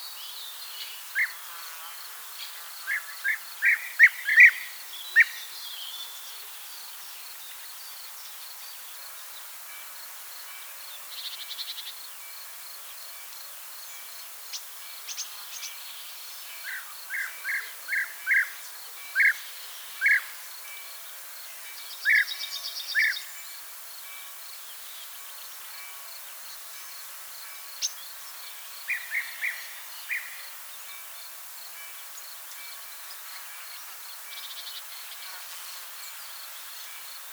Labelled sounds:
European Bee-eater (Merops apiaster)